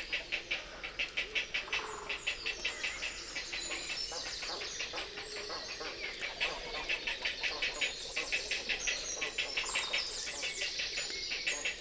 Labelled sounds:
Grey Heron (Ardea cinerea)